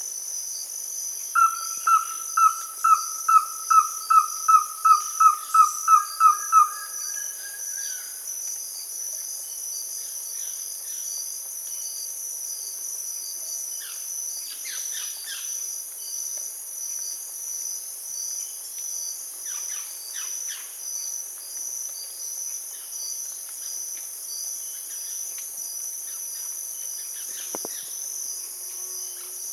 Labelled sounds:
Rusty-belted Tapaculo (Liosceles thoracicus)
- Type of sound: song
- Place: Reserva Natural La Isla Escondida, Orito, Putumayo, Colombia
- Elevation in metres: 850
- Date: 2018-12-26 17:30